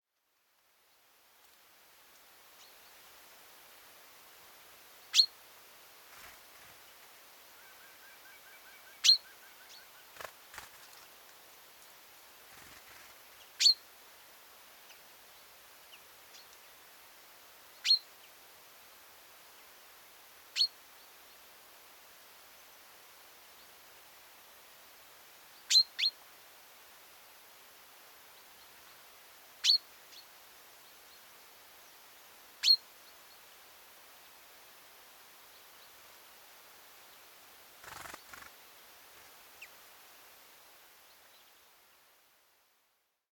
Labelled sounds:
Common Chaffinch (Fringilla coelebs)
- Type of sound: call
- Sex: female
- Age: adult
- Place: Valle del Guadiato (near Villaviciosa de Córdoba), Córdoba, Andalucía, Spain
- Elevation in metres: 320
- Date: 2023-12-22
- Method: in the hand